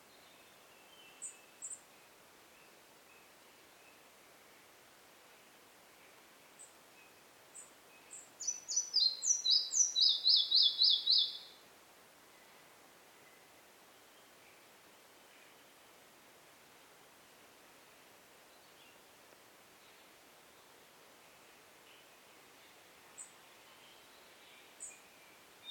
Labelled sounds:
Red-breasted Flycatcher (Ficedula parva)
- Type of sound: song